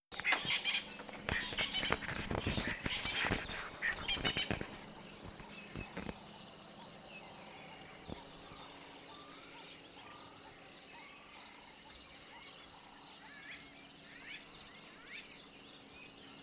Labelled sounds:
Natal Spurfowl (Pternistis natalensis)
- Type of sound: call
- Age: adult
- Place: Armika along Vetriver, Wesselsbron, Free State, South Africa
- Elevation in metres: 1300
- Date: 2023-12-07 18:30